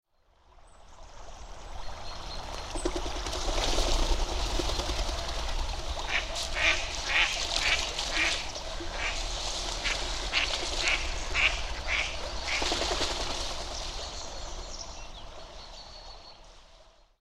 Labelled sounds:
Mallard (Anas platyrhynchos)
- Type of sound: flight call
- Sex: female, male
- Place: Sisalde, Ames, A Coruña, Galicia, Spain
- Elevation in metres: 30
- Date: 2022-11-01 08:30
- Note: A frightened group takes off from the river